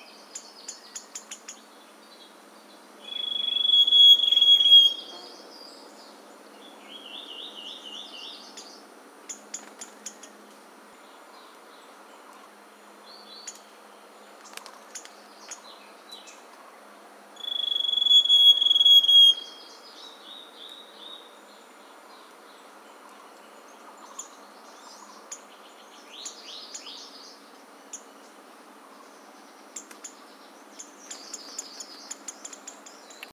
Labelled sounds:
Black-headed Sibia (Heterophasia desgodinsi)